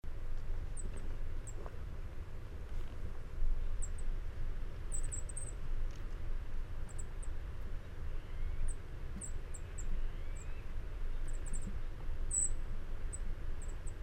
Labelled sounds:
Golden-crowned Kinglet (Regulus satrapa)
- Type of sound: call
- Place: Burgoyne Bay Park, Saltspring Island, BC, Canada
- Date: 2013-02-09 08:42